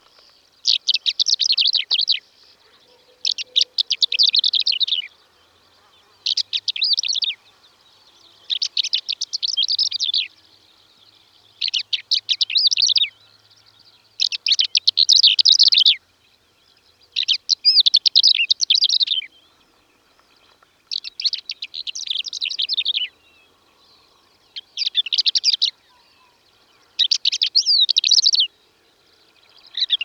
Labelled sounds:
Mediterranean Short-toed Lark (Alaudala rufescens)
- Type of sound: song
- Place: Campo de Belchite (near Codo), Zaragoza, Aragon, Spain
- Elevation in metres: 260
- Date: 2022-05-18 06:00